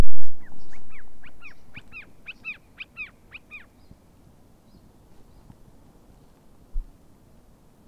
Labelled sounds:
Jameson's Snipe (Gallinago jamesoni)
- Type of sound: ? song
- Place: Bolivia
- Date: 2006-03-10